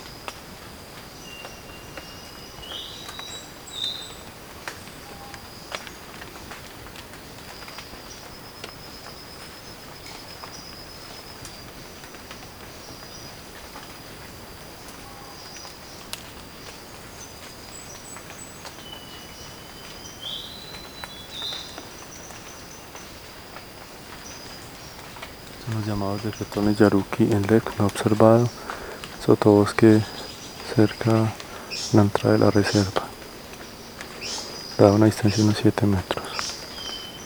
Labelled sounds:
White-whiskered Hermit (Phaethornis yaruqui)
- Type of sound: song